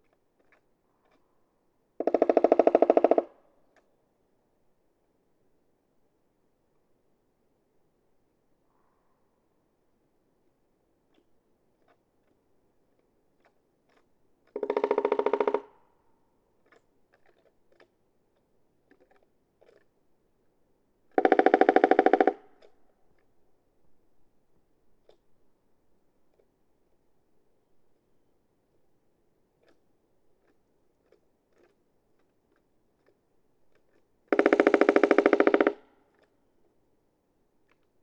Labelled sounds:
Eurasian Three-toed Woodpecker (Picoides tridactylus)
- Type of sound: drumming